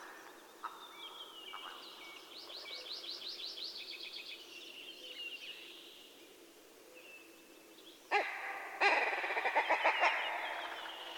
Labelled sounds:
Willow Ptarmigan (Lagopus lagopus)